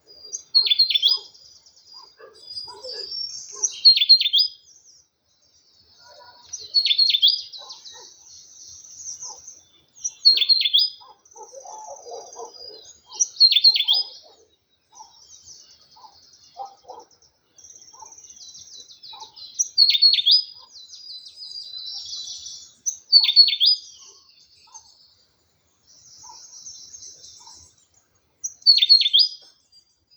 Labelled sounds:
Rufous-naped Tit (Periparus rufonuchalis)
- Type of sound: song
- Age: adult
- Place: Kinnaur (near Kalpa), Shimla Division, Himachal Pradesh, India
- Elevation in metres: 2800
- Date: 2023-06-02 07:00